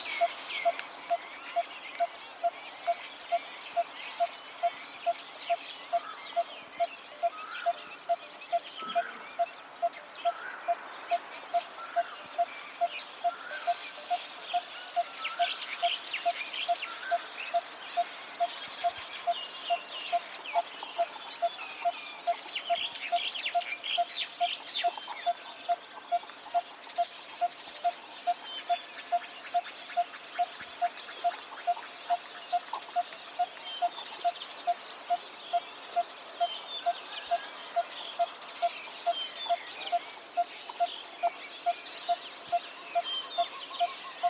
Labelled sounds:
Coppersmith Barbet (Psilopogon haemacephalus)
- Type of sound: song
- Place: Tambon Pa Sak, Amphoe Chiang Saen, Chang Wat Chiang Rai, Thailand
- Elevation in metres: 360
- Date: 2020-02-27 07:30